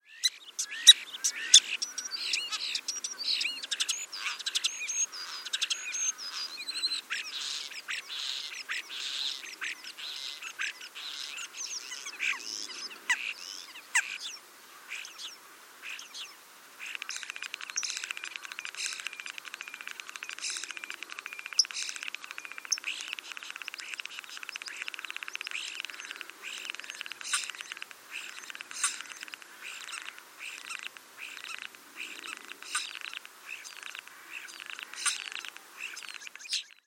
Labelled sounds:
Common Starling (Sturnus vulgaris)
- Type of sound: song
- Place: Levanger, Levanger, Nord-Trøndelag, Norway
- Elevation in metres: 10
- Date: 2017-03-31 10:00